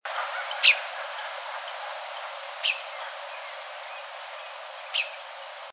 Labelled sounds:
White-shouldered Fire-eye (Pyriglena leucoptera)
- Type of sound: call
- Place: Cachoeira, Itatiaia NP, Rio de Janeiro state, Brazil
- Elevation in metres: 1100
- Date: 1999-10-13 00:00